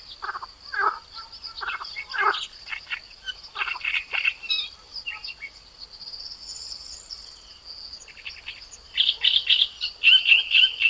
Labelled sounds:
Great Reed Warbler (Acrocephalus arundinaceus)
- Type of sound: song